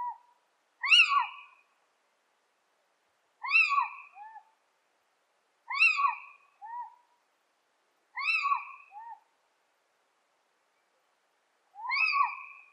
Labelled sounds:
Little Owl (Athene noctua)
- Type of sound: flight call